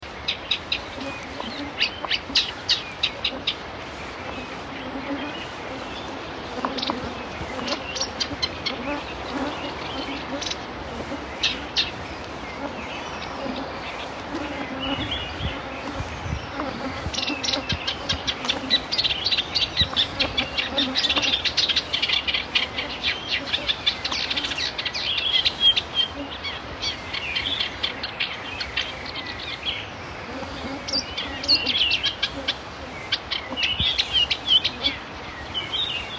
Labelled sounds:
African Reed Warbler (Acrocephalus baeticatus)
- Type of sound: song
- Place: Augrabies Falls National Park, Northern Cape, South Africa
- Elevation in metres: 553
- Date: 2003-09-18